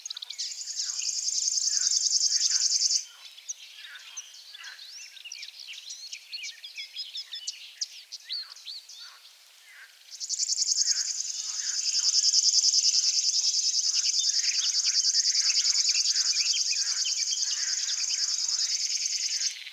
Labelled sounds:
River Warbler (Locustella fluviatilis)
- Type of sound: song
- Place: Hersfeld-Rotenburg (near Wildeck), Kassel, Hessen, Germany
- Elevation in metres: 220
- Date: 2022-06-02 09:30